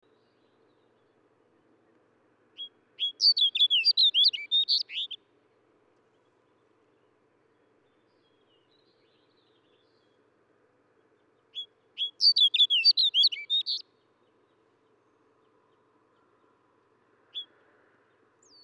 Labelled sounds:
Snow Bunting (Plectrophenax nivalis)
- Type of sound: call, song
- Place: Longyearbyen, Svalbard, Norway
- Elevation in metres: 20
- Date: 2007-07-02